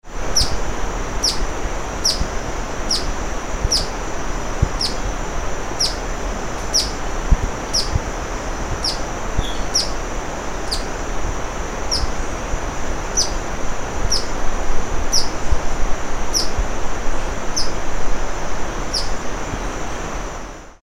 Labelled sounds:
Violet-fronted Brilliant (Heliodoxa leadbeateri)
- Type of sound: song?
- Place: San Pedro, Manu Road, Cusco, Peru
- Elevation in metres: 1400
- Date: 2008-04-19